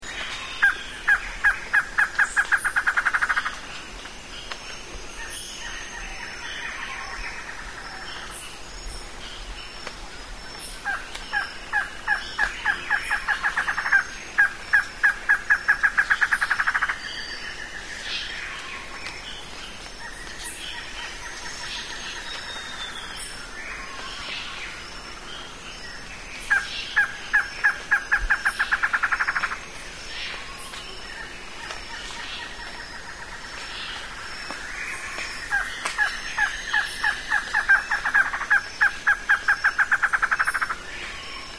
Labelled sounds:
Natterer's Slaty Antshrike (Thamnophilus stictocephalus)
- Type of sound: song
- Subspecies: parkeri
- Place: Andrew's Camp, Noel Kempff Mercado NP, Santa Cruz, Bolivia
- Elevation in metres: 200
- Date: 1994-03-06 6:15